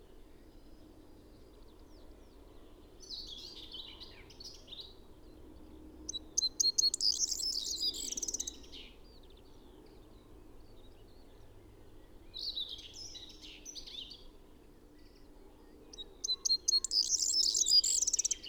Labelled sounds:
Corn Bunting (Emberiza calandra)
- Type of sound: song